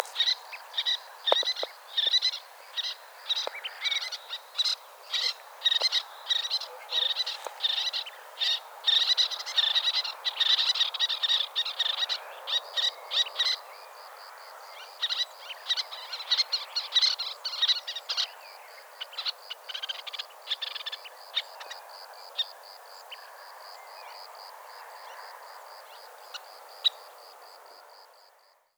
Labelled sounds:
Little Tern (Sternula albifrons)
- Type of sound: call, flight call
- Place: Canal de l'étang de Campignol (near Gruissan), Aude, Occitanie, France
- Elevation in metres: 0
- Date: 2023-05-25 19:00